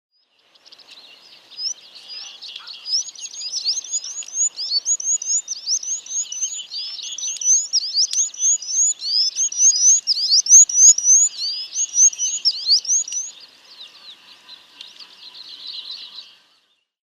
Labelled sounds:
Indian Bush Lark (Mirafra erythroptera)